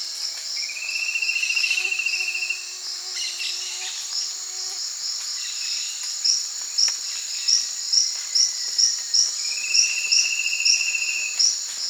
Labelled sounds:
Trilling Gnatwren (Ramphocaenus melanurus)
- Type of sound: song